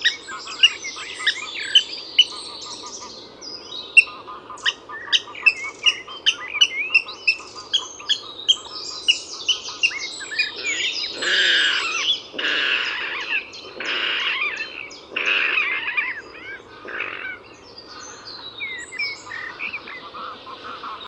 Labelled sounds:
Water Rail (Rallus aquaticus)
- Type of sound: call